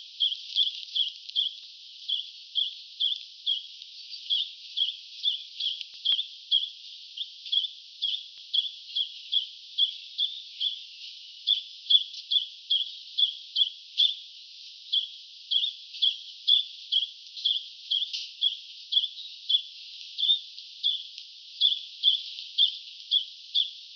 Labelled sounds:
Malagasy Green Sunbird (Cinnyris notatus)
- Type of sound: call